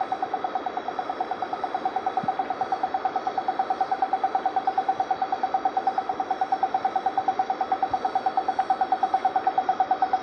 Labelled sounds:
Black-capped Screech Owl (Megascops atricapilla)